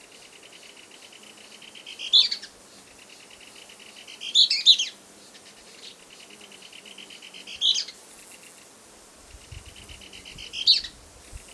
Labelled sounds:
Mouse-colored Tyrannulet (Phaeomyias murina)
- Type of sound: song
- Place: Jaboticabal, São Paulo, Brazil
- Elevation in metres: 500
- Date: 2021-01-20 10:39